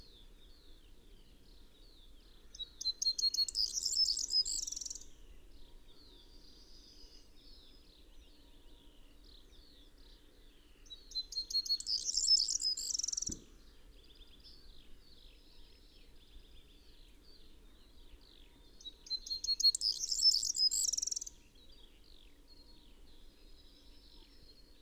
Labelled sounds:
Corn Bunting (Emberiza calandra)
- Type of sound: song
- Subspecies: calandra
- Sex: male
- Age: adult
- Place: Ryedale District (near West Lutton), North Yorkshire, England, United Kingdom
- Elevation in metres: 80
- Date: 2022-07-03 05:56